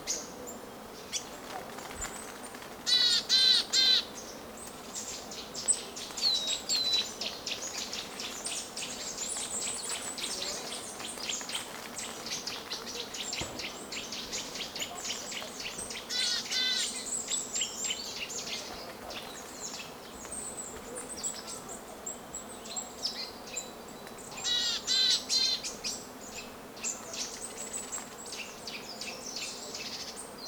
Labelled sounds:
Willow Tit (Poecile montanus)
- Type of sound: call